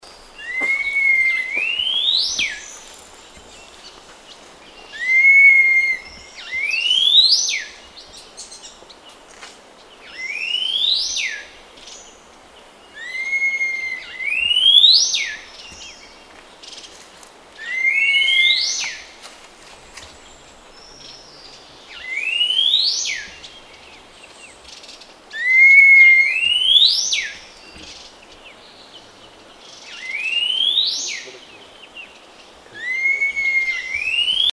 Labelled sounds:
Blue-winged Laughingthrush (Trochalopteron squamatum)
- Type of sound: call, song
- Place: Tingtibi, Zhemgang, Bhutan
- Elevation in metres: 550
- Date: 2012-11-13 13:00
- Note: Several birds sticking to cover on a thickly foliaged bank